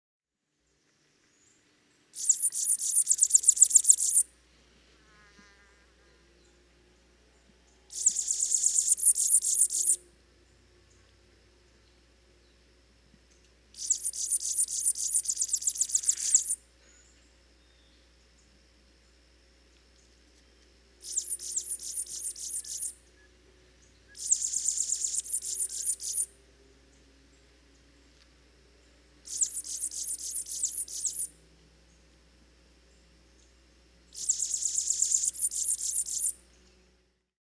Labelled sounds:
Bananaquit (Coereba flaveola)
- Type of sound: song
- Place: Fortuna forest reserve, Panama
- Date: 2015-03-05 10:00